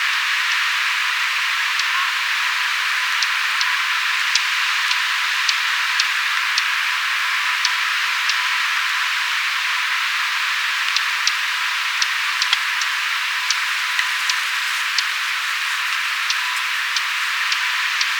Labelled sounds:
Dusky Warbler (Phylloscopus fuscatus)
- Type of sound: call